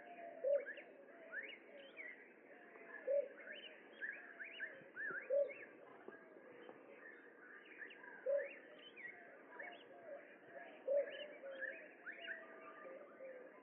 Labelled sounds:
Russet-crowned Motmot (Momotus mexicanus)
- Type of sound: call